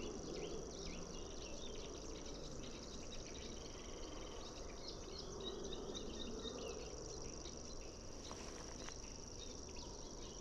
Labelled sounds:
Marsh Warbler (Acrocephalus palustris)